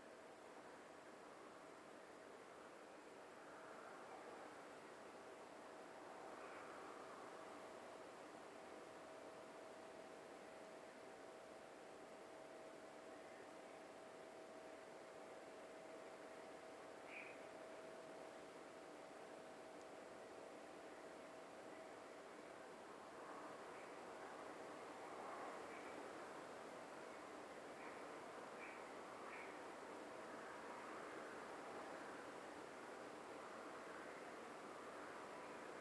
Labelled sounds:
Mallard (Anas platyrhynchos)
- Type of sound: call